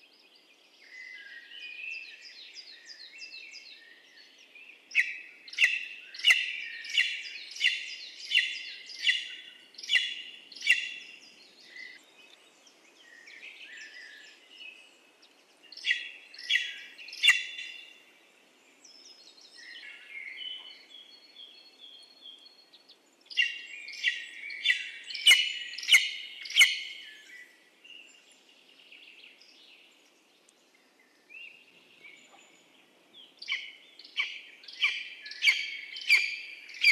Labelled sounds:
Lesser Spotted Eagle (Clanga pomarina)
- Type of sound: call